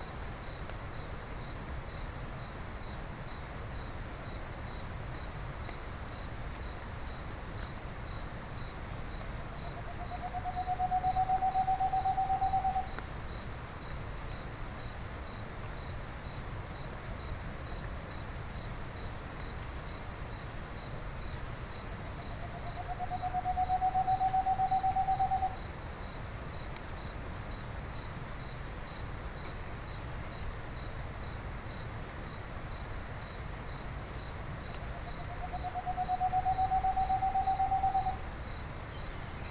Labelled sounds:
Moustached Antpitta (Grallaria alleni)
- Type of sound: song